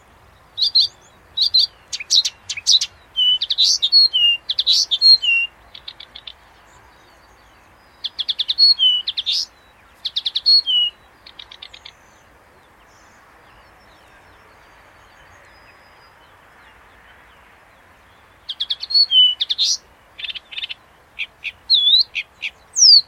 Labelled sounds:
Blyth's Reed Warbler (Acrocephalus dumetorum)
- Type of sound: song